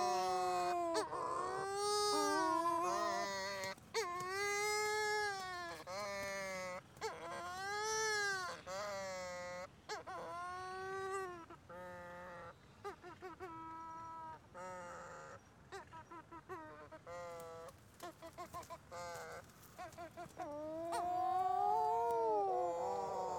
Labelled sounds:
Wedge-tailed Shearwater (Ardenna pacifica)
- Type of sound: call